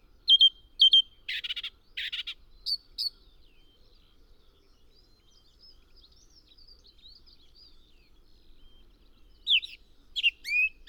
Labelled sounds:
Song Thrush (Turdus philomelos)
- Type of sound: song